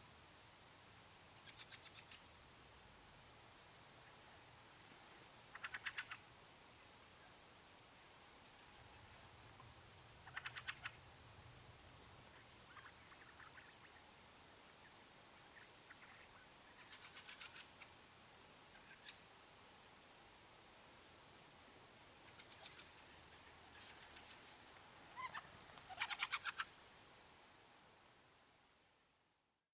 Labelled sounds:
Fieldfare (Turdus pilaris)
- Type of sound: call